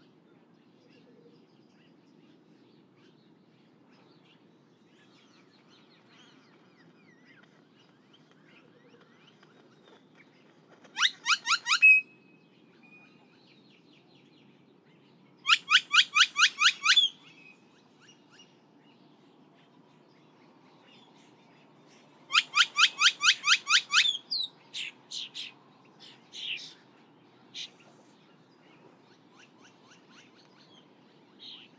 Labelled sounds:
Great-tailed Grackle (Quiscalus mexicanus)
- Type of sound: song